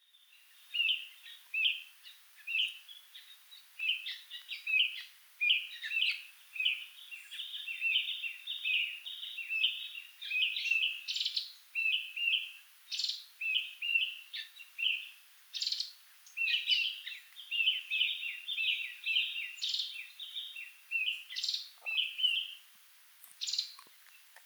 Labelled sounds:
Orange-bellied Leafbird (Chloropsis hardwickii)
- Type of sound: call, song
- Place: Phou Sam Soum, Xiangkhouang Province, Laos
- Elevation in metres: 2400
- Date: 2021-01-19 13:00
- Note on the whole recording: Presumed pair perched in trees. Ssp. probably melliana, though nominate may also occur